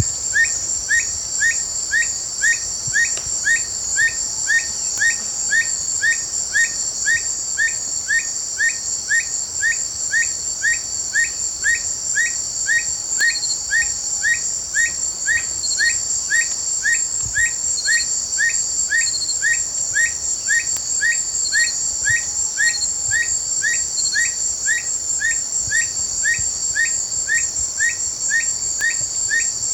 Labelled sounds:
Black Bushbird (Neoctantes niger)
- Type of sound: song